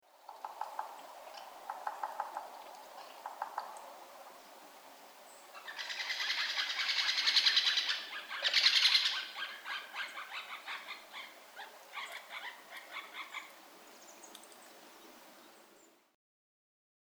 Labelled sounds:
Great Spotted Woodpecker (Dendrocopos major)
- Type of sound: call
- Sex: male
- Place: Gmina Iłowo-Osada (near Iłowo-Osada), Działdowo County, Warmian-Masurian Voivodeship, Poland
- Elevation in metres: 160
- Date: 2016-12-16 11:30